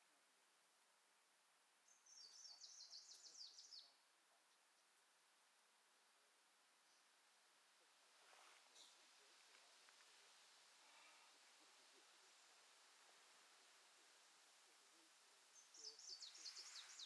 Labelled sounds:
Greenish Warbler (Phylloscopus trochiloides)
- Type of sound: song